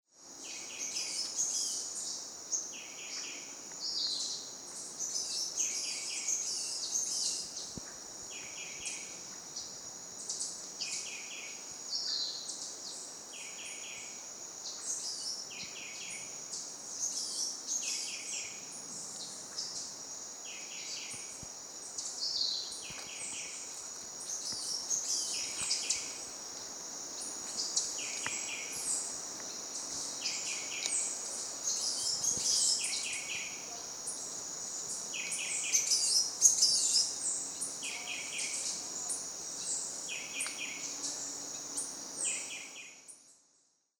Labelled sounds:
Blue-and-gold Tanager (Bangsia arcaei)
- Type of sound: song
- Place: Quebrada Gonzalez, Braulio Carrillo NP, Limon, Costa Rica
- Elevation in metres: 860
- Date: 2010-03-16 10:33